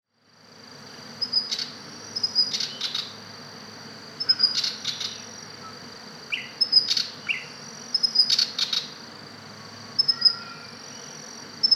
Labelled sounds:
Willie Wagtail (Rhipidura leucophrys)
- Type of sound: call
- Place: Bimbi, New South Wales, Australia
- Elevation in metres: 480
- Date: 2021-10-08 18:30